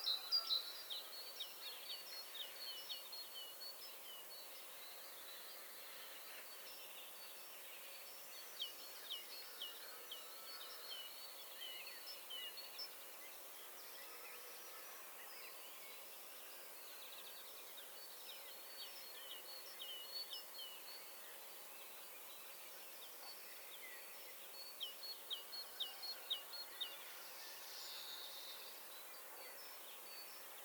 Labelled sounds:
Common Blackbird (Turdus merula)